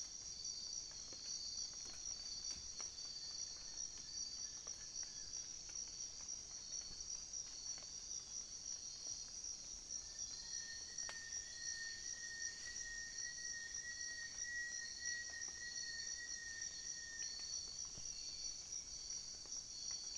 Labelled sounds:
Black-throated Antshrike (Frederickena viridis)
- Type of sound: song